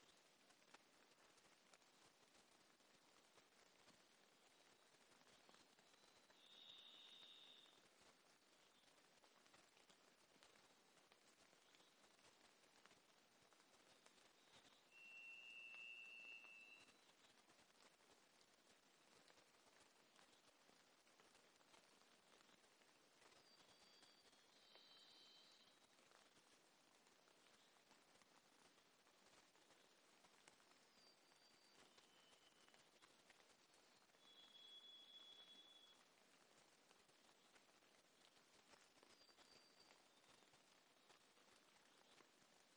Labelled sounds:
Varied Thrush (Ixoreus naevius)
- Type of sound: song
- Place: Savonoski Lake, Alaska, United States
- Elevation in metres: 84
- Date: 2017-07-02
- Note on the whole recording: Site located on the northeastern shoreline of Savonoski Lake, approximately 1 km from the Savonoski River. Viereck Class I.B.2.c Open Balsam Poplar Forest